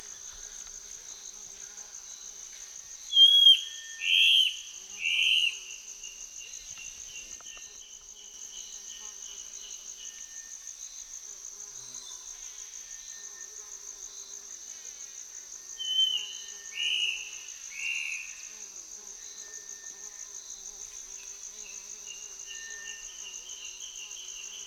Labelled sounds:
Black-spotted Bare-eye (Phlegopsis nigromaculata)
- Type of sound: call, song
- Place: 7km north of Sta. Rosa del Abuná, Departamento de Pando, Bolivia
- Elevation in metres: 190
- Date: 2021-10-05 14:10
- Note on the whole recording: There were 3 Bare-eyes but probably one was singing. In large bamboo field under some tall trees